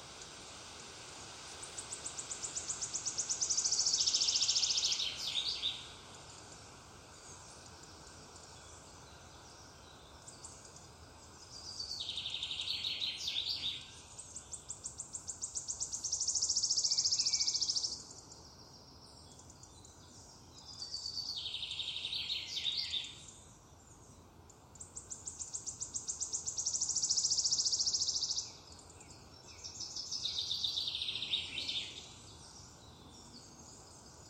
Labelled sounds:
Wood Warbler (Phylloscopus sibilatrix)
- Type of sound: song